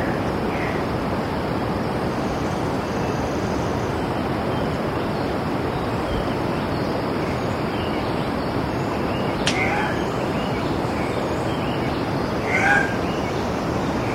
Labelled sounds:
Andean Cock-of-the-rock (Rupicola peruvianus)
- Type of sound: calling at lek